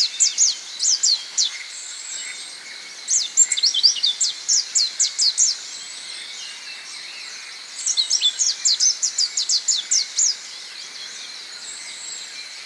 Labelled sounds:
Warbling White-eye (Zosterops japonicus)
- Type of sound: dawn song